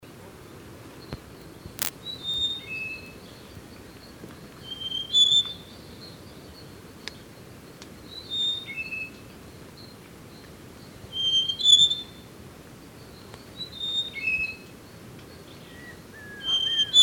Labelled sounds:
Slaty-backed Nightingale-Thrush (Catharus fuscater)
- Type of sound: song
- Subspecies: fuscater
- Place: Loja: Bosque de Hanne, 2 km WSW Utuana, Ecuador
- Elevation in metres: 2500
- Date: 1991-02-06 06:00